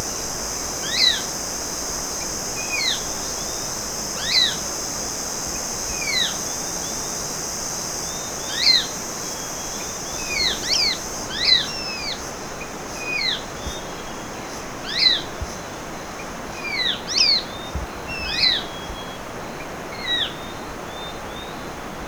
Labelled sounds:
Maranon Spinetail (Synallaxis maranonica)
- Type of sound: song
- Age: adult
- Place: Cajaruro (near Jamalca), Utcubamba Province, Amazonas, Peru
- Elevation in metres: 500
- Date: 2022-11-17 14:00